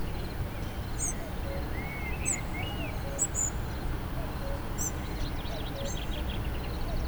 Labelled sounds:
Spotted Flycatcher (Muscicapa striata)
- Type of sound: song
- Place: Trento (near Sopramonte), Provincia di Trento, Trentino-Alto Adige, Italy
- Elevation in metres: 600
- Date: 2018-05-22 18:45